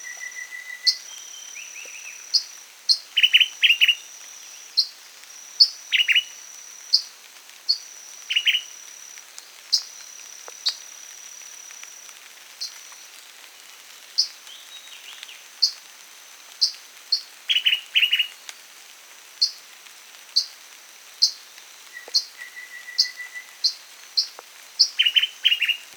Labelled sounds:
Grey-bellied Tesia (Tesia cyaniventer)
- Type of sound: call
- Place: 老虎跳自然保护区-弄长线(Laofutiao Natural Reserve), Baise, Guangxi, China
- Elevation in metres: 1100
- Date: 2022-07-31 8:00